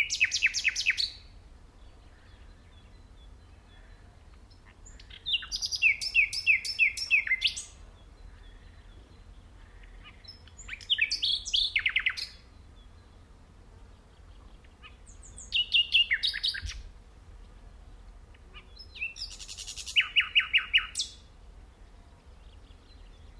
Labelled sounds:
Common Nightingale (Luscinia megarhynchos)
- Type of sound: song